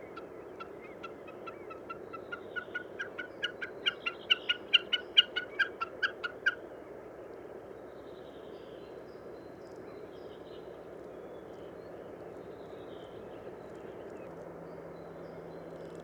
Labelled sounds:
Common Snipe (Gallinago gallinago)